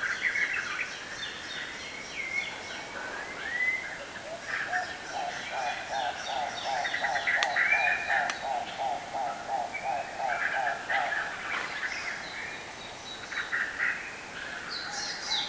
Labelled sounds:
Little Greenbul (Eurillas virens)
- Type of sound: song